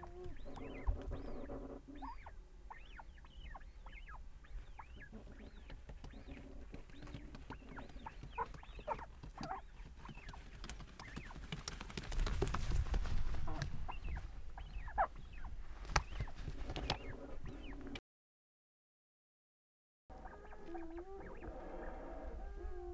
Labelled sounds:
Balearic Shearwater (Puffinus mauretanicus)